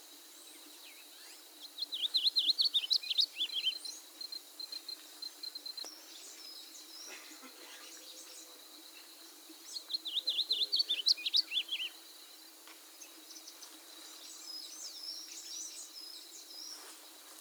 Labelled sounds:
Southern Yellowthroat (Geothlypis velata)
- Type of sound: song